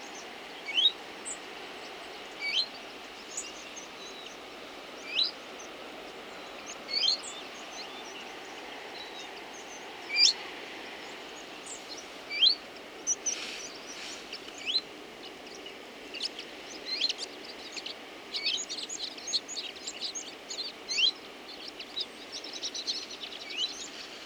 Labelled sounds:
Willow Warbler (Phylloscopus trochilus)
- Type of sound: call